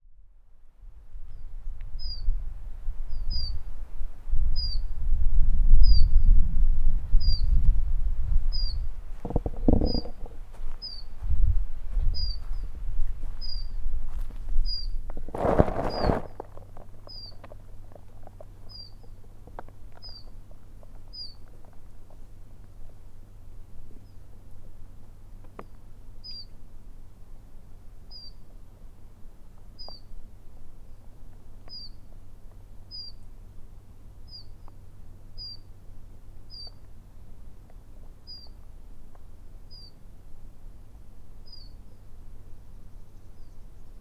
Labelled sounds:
Mountain Chiffchaff (Phylloscopus sindianus)
- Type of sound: call, song
- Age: adult
- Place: Stepantsminda - south east side, Georgia
- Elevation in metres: 1800
- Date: 2022-05-03 13:30
- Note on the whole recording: Call and then very short, vigourous burst of song in response to pishing. Same bird as featured in XC734552 and XC734553